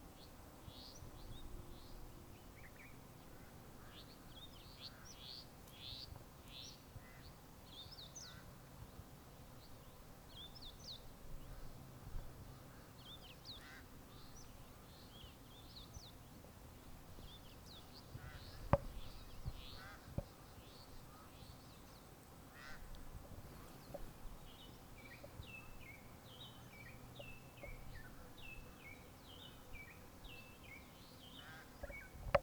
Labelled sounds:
Pale Batis (Batis soror)
- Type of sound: call